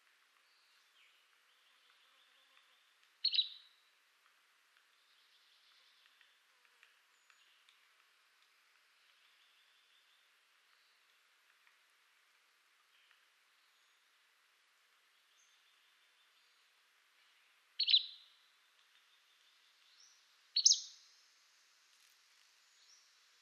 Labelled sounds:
Buff-breasted Flycatcher (Empidonax fulvifrons)
- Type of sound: song phrases